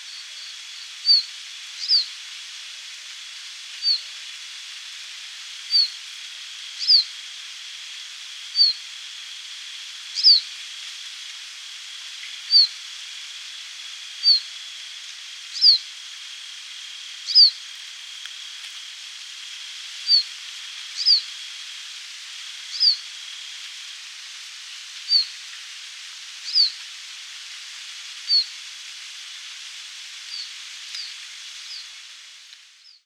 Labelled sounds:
Grey Bush Chat (Saxicola ferreus)
- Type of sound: call